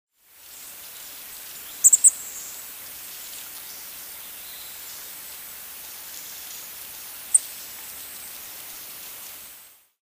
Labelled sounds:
Chestnut-backed Chickadee (Poecile rufescens)
- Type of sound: call
- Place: Patrick Point State Park, Humboldt County, California, United States
- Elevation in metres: 100
- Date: 2017-01-28 09:38
- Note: two calls